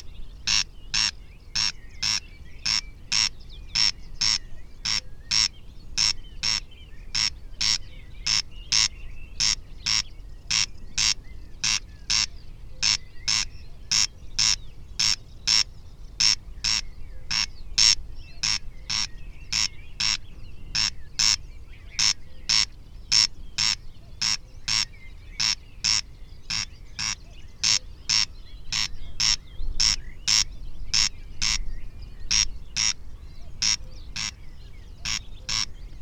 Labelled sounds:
Corn Crake (Crex crex)
- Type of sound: song